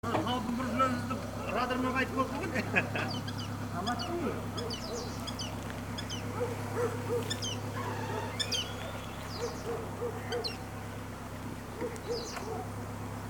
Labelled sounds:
Eurasian Hobby (Falco subbuteo)
- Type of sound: flight call
- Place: Turbat, Kazygurt District, South Kazakhstan, Kazakhstan
- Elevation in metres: 800
- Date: 2014-05-05 08:00
- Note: Pair of male and the female flew out down from the mountains to the valley to hunt